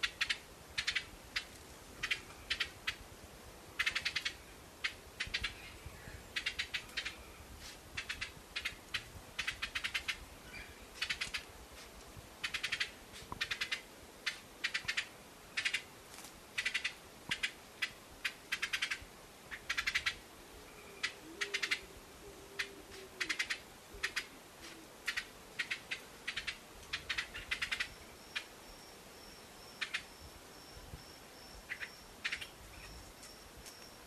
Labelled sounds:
Bar-winged Wood Wren (Henicorhina leucoptera)
- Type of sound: alarm call